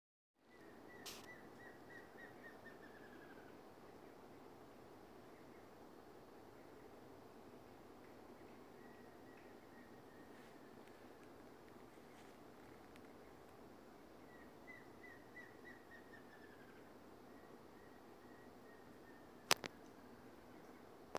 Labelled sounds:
Plain Antvireo (Dysithamnus mentalis)
- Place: Cataratas Argentinas, Sendero Macuco, Parque Nacional Iguazú, Misiones, Argentina
- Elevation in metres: 190
- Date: 2019-07-16 15:00